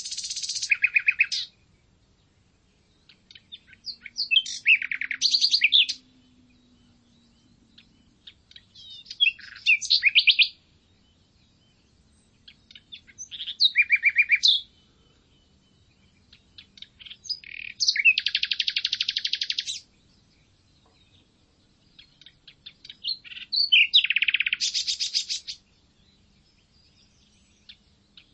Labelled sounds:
Common Nightingale (Luscinia megarhynchos)
- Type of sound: song